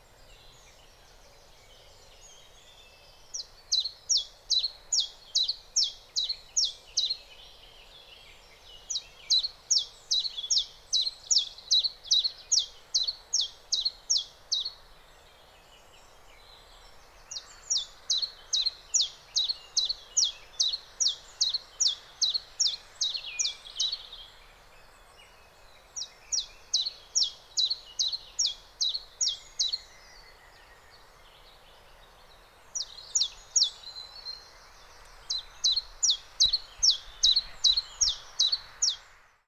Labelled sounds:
Common Chiffchaff (Phylloscopus collybita)
- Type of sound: song